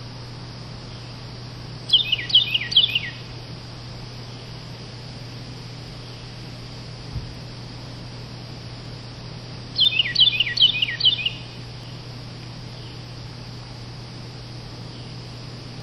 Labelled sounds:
Carolina Wren (Thryothorus ludovicianus)
- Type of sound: song